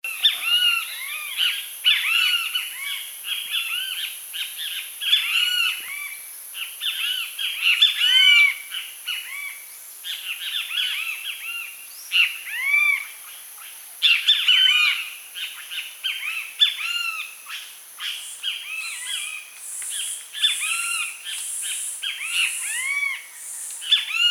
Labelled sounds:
Great Kiskadee (Pitangus sulphuratus)
- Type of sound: call, song
- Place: Reserva Ecológica de Guapi Açu (REGUA), RJ, Brazil
- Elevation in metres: 30
- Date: 2017-10-08 11:30
- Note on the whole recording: A group of maybe half a dozen birds calling from all around me, anywhere from 50-150 ft away in early successional forest